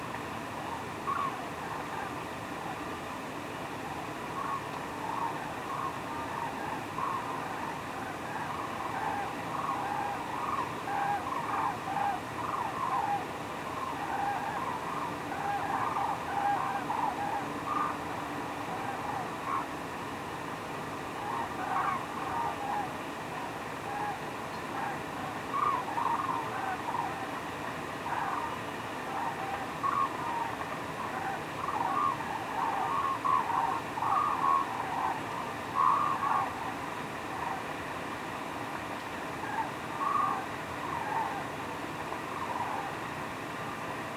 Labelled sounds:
Common Crane (Grus grus)
- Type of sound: nocturnal flight call
- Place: Skanörs södra stadspark, Vellinge Municipality, Skåne län, Sweden
- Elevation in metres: 0
- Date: 2020-10-12 21:34